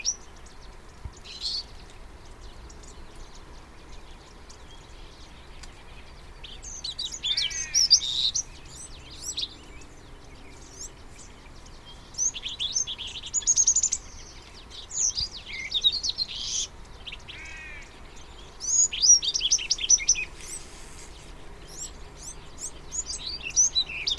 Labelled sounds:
Bewick's Wren (Thryomanes bewickii)